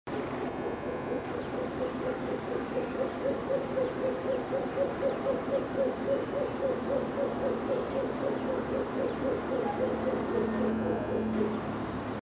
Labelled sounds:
Speckled Pigeon (Columba guinea)
- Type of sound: song
- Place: Pawaga Road, lodging, Iringa town, Tanzania
- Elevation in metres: 1635
- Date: 2018-10-29 07:18
- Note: Volume increased using Audacity and 'auto heal selection' used in Audition